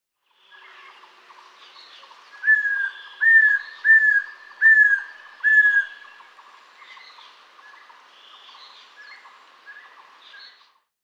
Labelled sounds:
Greater Necklaced Laughingthrush (Pterorhinus pectoralis)
- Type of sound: song
- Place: Eagle Nest, Sessni area and lower, Arrunachal Pradesh, India
- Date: 2018-04-02 09:00
- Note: Presumably this species and not Lesser Nl. LT. based on voice